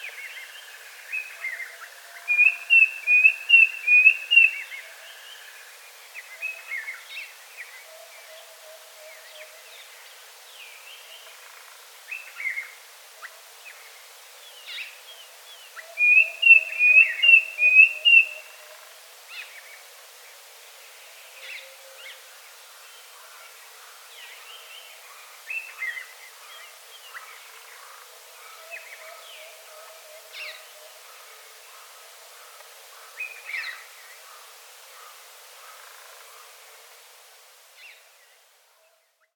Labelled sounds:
Klaas's Cuckoo (Chrysococcyx klaas)
- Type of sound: call